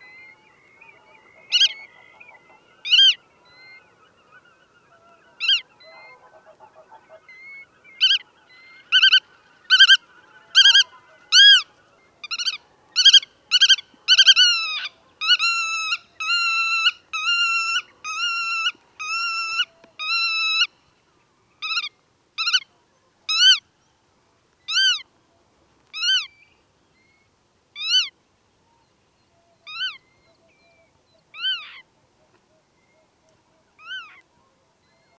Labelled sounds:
Black-tailed Godwit (Limosa limosa)
- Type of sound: alarm call